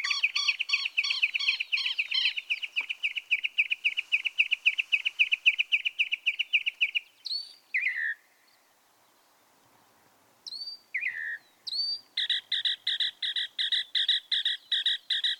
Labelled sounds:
Patagonian Mockingbird (Mimus patagonicus)
- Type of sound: song